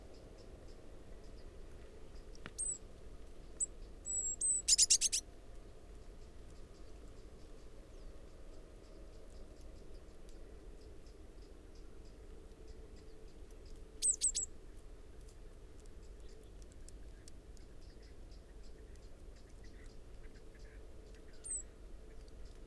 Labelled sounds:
Eurasian Blue Tit (Cyanistes caeruleus)
- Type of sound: call
- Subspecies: obscurus
- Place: Ryedale District, (near West Lutton), North Yorkshire, England, United Kingdom
- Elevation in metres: 90
- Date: 2020-09-20 07:34